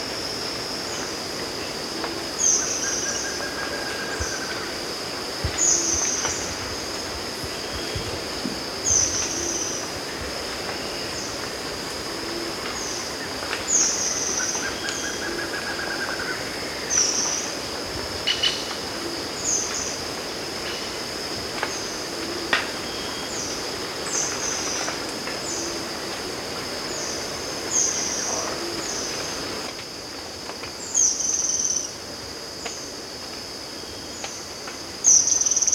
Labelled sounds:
Ornate Stipplethroat (Epinecrophylla ornata)
- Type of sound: song